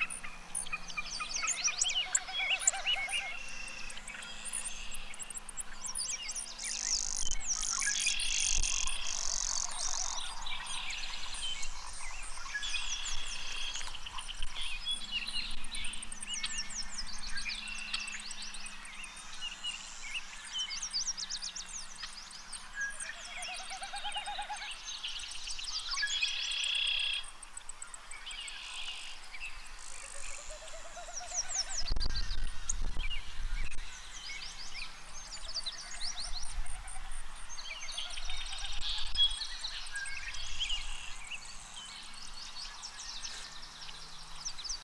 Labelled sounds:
Clay-colored Sparrow (Spizella pallida)
- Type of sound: call